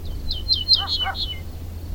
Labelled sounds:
Ortolan Bunting (Emberiza hortulana)
- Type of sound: song
- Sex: male
- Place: Yahyalı, Kayseri, Turkey
- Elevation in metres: 1600
- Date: 2017-06-24 12:30